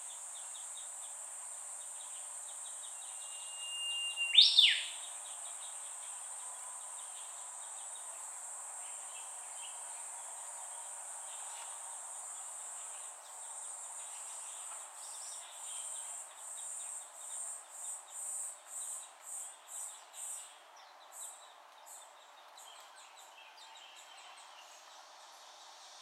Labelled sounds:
Brown-flanked Bush Warbler (Horornis fortipes)
- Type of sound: song